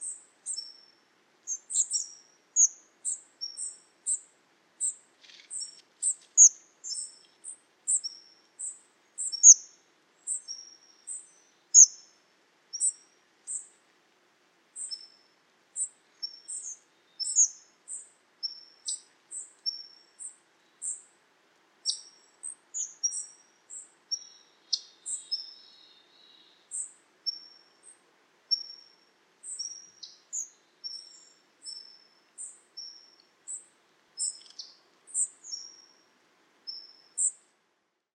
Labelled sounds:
Spotted Flycatcher (Muscicapa striata)
- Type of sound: call